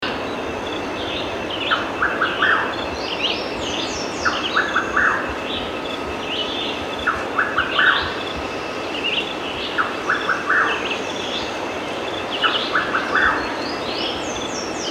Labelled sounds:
Rufous Nightjar (Antrostomus rufus)
- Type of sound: song
- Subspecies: rufus
- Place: Parauapebas, State of Pará, Brazil
- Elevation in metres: 600
- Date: 2020-10-28 06:00